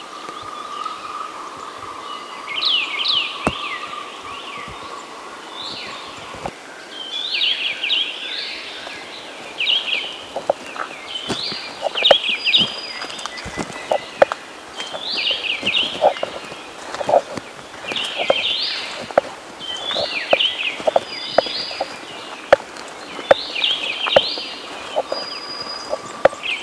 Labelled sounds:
Brown Bullfinch (Pyrrhula nipalensis)
- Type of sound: song